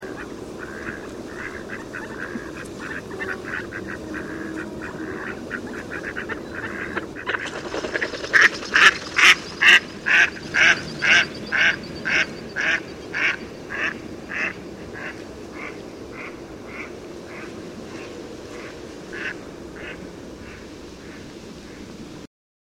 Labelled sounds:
Mallard (Anas platyrhynchos)
- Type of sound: call, flight call
- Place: Meyzieu, Rhône, Auvergne-Rhône-Alpes, France
- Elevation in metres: 190
- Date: 2019-01-06 08:30
- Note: 5 colverts qui décollent!